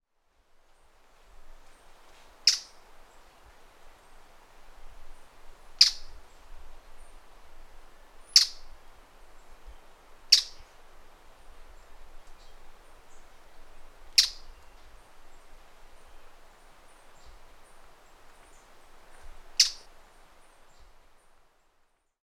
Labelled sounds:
Flammulated Treehunter (Thripadectes flammulatus)
- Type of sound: call
- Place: La Mesenia, Colombia
- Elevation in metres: 2000